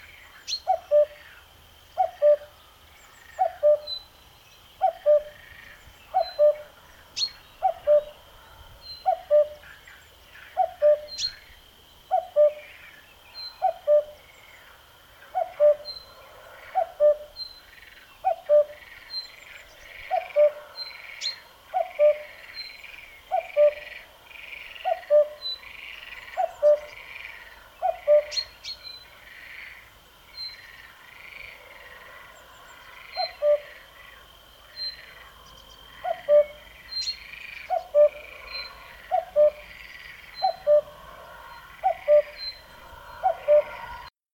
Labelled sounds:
Common Cuckoo (Cuculus canorus)
- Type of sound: song
- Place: Ronda (Los Merinos), Spain
- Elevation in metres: 850
- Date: 2022-04-09 19:30